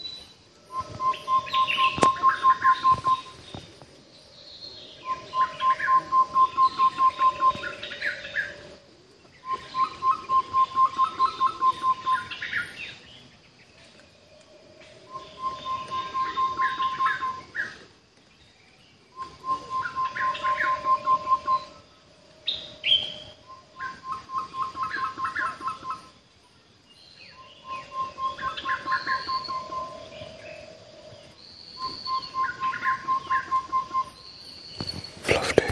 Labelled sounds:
White-spotted Flufftail (Sarothrura pulchra)
- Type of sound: song